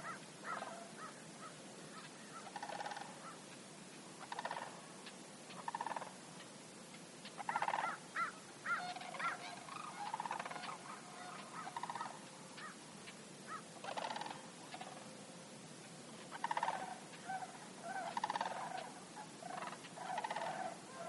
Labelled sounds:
Sandhill Crane (Antigone canadensis)
- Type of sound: call